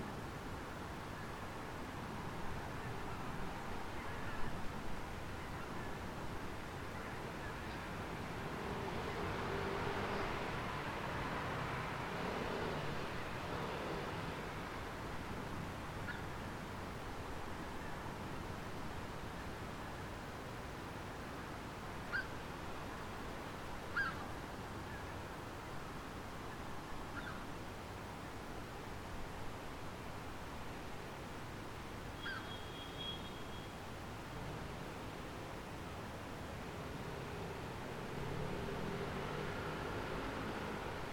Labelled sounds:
Greater White-fronted Goose (Anser albifrons)
- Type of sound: nocturnal flight call